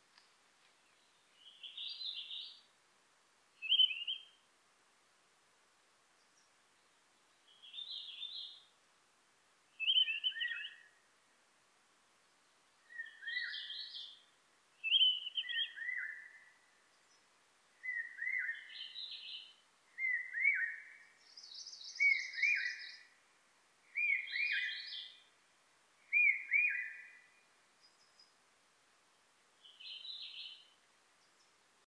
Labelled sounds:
White-browed Bush Robin (Tarsiger indicus)
- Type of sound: song